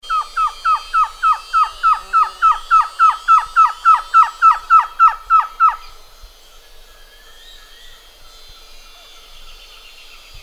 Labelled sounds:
Green-backed Trogon (Trogon viridis)
- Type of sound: canto
- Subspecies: viridis
- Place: Mutum - Transecto 6 - MD, Porto Velho-RO, Rondônia, Brazil
- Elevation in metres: 100
- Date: 2015-10-25 06:00
- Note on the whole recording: habitat:Amazônia - Campinarana; recorder:Sony PCM-M10; microphone:Sennheiser ME-066; weather:Nublado